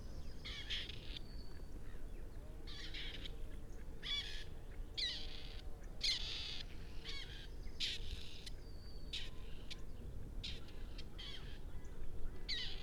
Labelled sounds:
Grey Partridge (Perdix perdix)